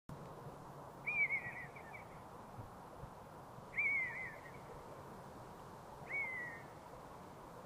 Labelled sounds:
Common Buzzard (Buteo buteo)
- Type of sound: call
- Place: Dahme-Spreewald (near Heidesee), Brandenburg, Germany
- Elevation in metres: 40
- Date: 2015-02-01 07:25